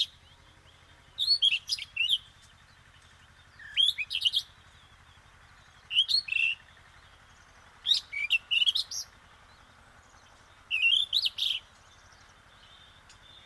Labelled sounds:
Rufous-tailed Scrub Robin (Cercotrichas galactotes)
- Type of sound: song